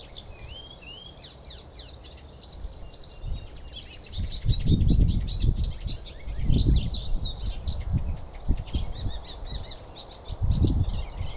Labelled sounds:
Icterine Warbler (Hippolais icterina)
- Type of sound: song
- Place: Kolan, Pag, Zadar, Croatia
- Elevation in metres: 30
- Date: 2019-06-02 17:00